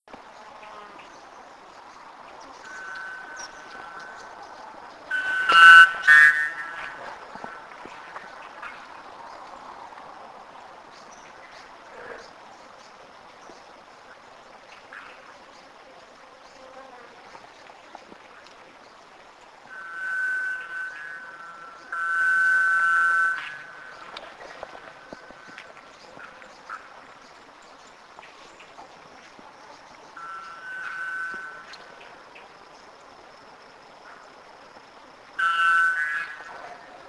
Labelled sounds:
White Bellbird (Procnias albus)
- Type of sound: song
- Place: La Escalera Road - Sierra de Imataca, Venezuela
- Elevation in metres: 850
- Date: 2004-08-12 00:00
- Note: Old, but very nice recording from Sierra de Lema and the Tepui endemics area !!